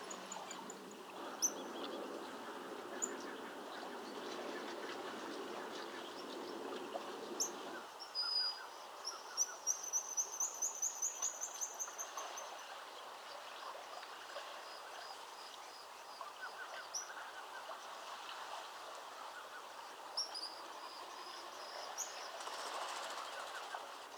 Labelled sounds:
Black Guillemot (Cepphus grylle)